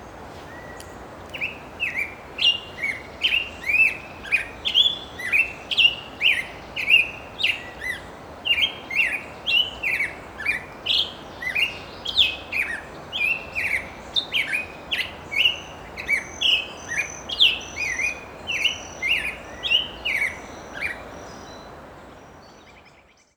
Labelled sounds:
Black-headed Grosbeak (Pheucticus melanocephalus)
- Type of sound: song